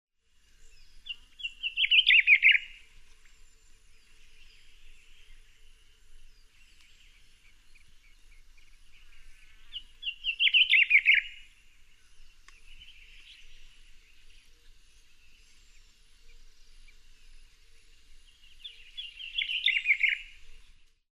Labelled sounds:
Whistling Cisticola (Cisticola lateralis)
- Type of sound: song
- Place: Abrafo Forest, Ghana
- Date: 2022-03-24 08:00